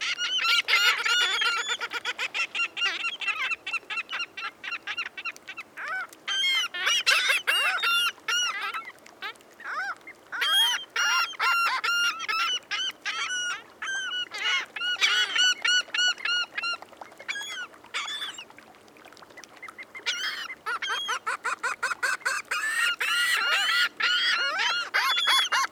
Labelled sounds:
Laughing Gull (Leucophaeus atricilla)
- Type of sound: call